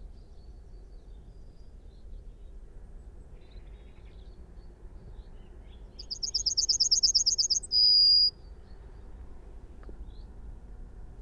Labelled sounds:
Yellowhammer (Emberiza citrinella)
- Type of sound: song